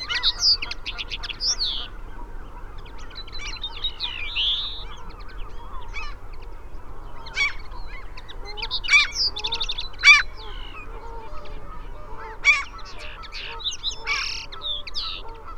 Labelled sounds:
Common Linnet (Linaria cannabina)
- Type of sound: song